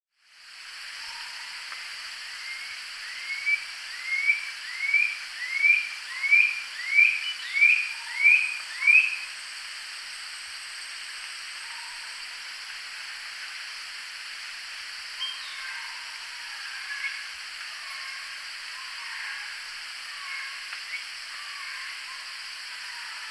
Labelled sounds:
Grey Antwren (Myrmotherula menetriesii)